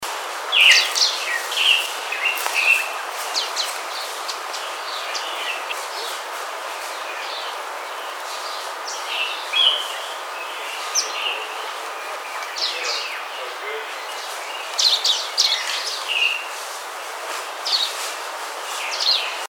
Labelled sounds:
Mauritius Grey White-eye (Zosterops mauritianus)
- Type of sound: call
- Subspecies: mauritianus
- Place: Bel Ombre hacking site, Mauritius
- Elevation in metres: 330
- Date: 2007-12-04 11:00
- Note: Natural vocalizations of group in disturbed forest